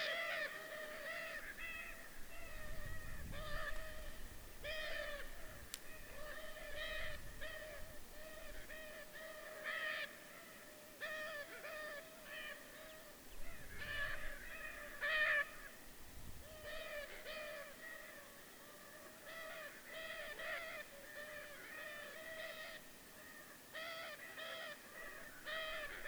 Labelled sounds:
Lear's Macaw (Anodorhynchus leari)
- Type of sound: call